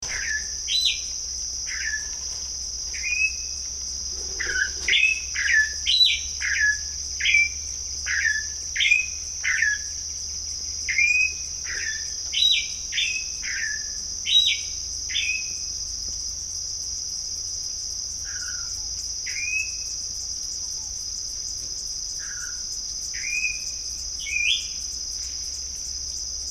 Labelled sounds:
Campo Troupial (Icterus jamacaii)
- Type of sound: song
- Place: Patos de Minas, Minas Gerais, Brazil
- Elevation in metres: 850
- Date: 2008-05-12 08:30